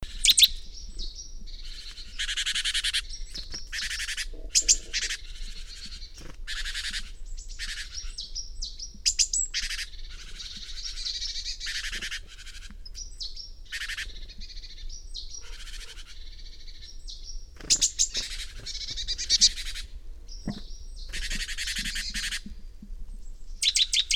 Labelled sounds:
Great Tit (Parus major)
- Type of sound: call
- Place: Rödingehult, Kinda Municipality, Östergötlands län, Sweden
- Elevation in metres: 200
- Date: 2021-03-13 12:00